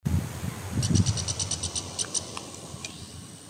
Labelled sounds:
Squirrel Cuckoo (Piaya cayana)
- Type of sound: alarm call
- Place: Tapira, Minas Gerais State, Brazil
- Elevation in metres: 1100
- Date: 2014-05-08 09:00